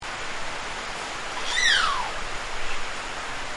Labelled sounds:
Casqued Oropendola (Cacicus oseryi)
- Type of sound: song
- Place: Manu Learning Center, Madre de Dios, Peru
- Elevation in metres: 500
- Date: 2011-06-16 11:05
- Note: one single strophe of descending 'eeeOWWW' song. habitat: advanced secondary forest